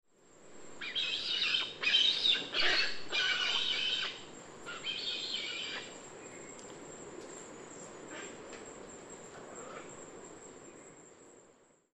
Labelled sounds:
Pacific Reef Heron (Egretta sacra)
- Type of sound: call
- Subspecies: sacra
- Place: Caqalai Island, Fiji
- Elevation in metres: 1
- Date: 2012-06-12 16:04
- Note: Natural vocalisation. Intraspecific aggression. Calls from a bird in distress (attacked and thrown out of palm tree by another reef heron). Possibly breeding birds.Recording equipment: Telinga Pro 7 stereo dat mic, sound devices 702